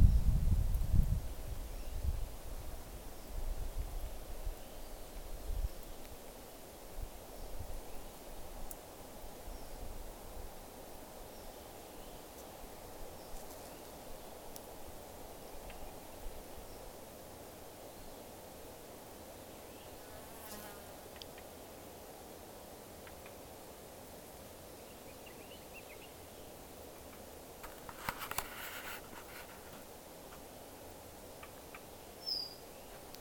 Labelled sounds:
Island Thrush (Turdus poliocephalus)
- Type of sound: call